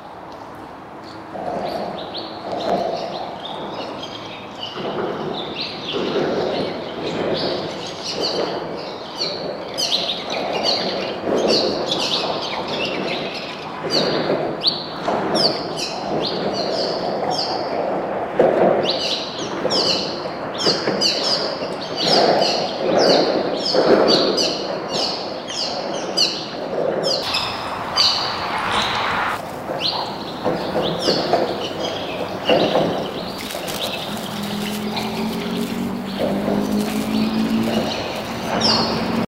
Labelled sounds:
Cave Swallow (Petrochelidon fulva)